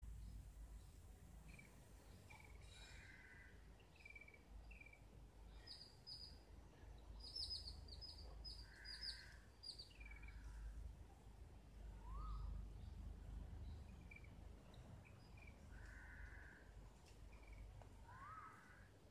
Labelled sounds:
Yellow-billed Babbler (Argya affinis)
- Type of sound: song
- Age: adult
- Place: Thrikaripur, Kannur, Kerala, India
- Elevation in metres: 10
- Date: 2020-04-09 12:30
- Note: This sound was rather soothing or the calm form of a bird sound. The same individuals that are seen in the background might origin of the sound